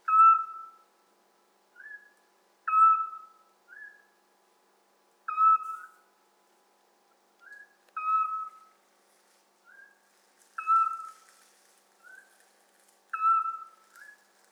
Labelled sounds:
Eurasian Scops Owl (Otus scops)
- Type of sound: song